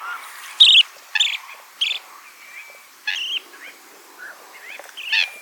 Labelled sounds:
Curlew Sandpiper (Calidris ferruginea)
- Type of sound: flight call
- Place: Hyères, Var, Provence-Alpes-Côte d'Azur, France
- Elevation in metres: 0
- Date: 2017-04-26 21:00